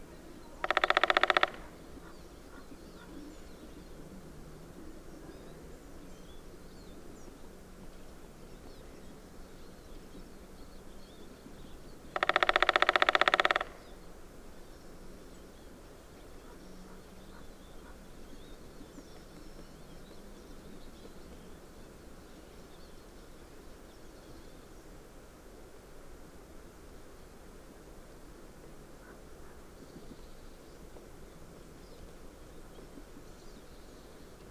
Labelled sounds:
Eurasian Three-toed Woodpecker (Picoides tridactylus)